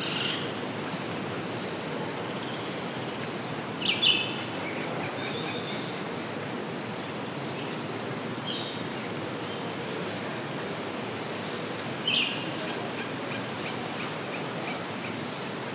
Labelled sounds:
Chivi Vireo (Vireo chivi)